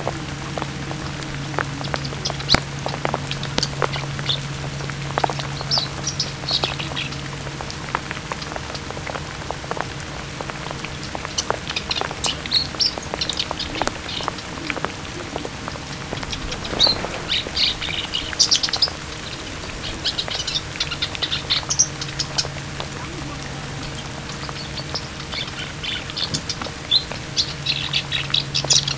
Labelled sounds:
Black-browed Reed Warbler (Acrocephalus bistrigiceps)
- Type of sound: song